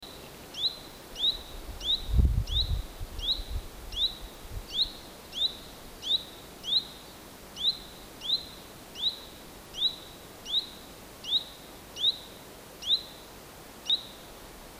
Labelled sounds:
Common Chaffinch (Fringilla coelebs)
- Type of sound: call
- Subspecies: coelebs
- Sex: male
- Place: Parentis-en-Born, Landes forest, Aquitaine, France
- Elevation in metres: 40
- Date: 2013-04-22 15:30
- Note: Species identified thanks to the latest metallic "pink" note, typical of this species. There are several Common Chichaffs in this area and their calls are fairly similar, but usually slower